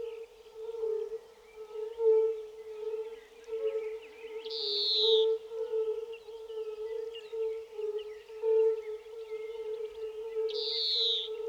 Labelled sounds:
European Greenfinch (Chloris chloris)
- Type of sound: song